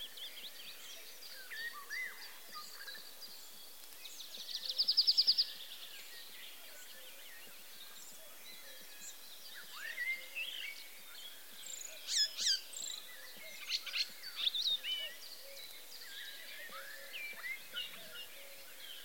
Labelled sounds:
Icterine Warbler (Hippolais icterina)
- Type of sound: song